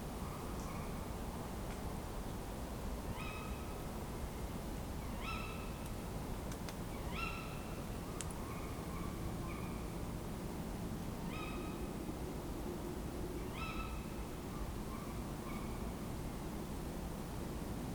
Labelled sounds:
Tawny Owl (Strix aluco)
- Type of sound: call